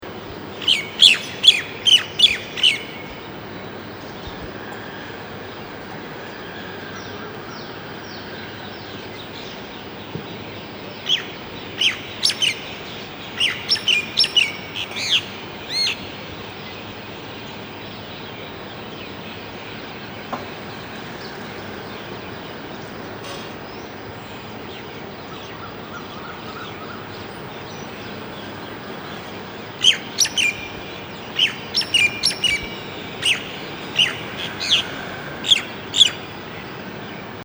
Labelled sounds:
Jungle Myna (Acridotheres fuscus)
- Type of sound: call
- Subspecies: mahrattensis
- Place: Pune, Pune, Maharashtra, India
- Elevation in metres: 550
- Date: 2010-11-02 06:27